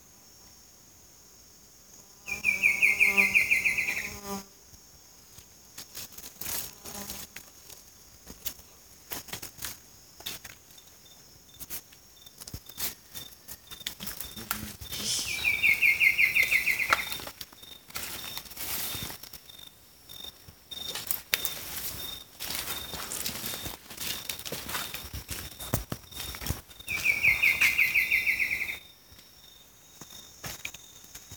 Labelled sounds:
Bicolored Antvireo (Dysithamnus occidentalis)
- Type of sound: song
- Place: PNN Tatamá - Cerro Montezuma, Colombia
- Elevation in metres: 1800
- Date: 2016-10-17 10:47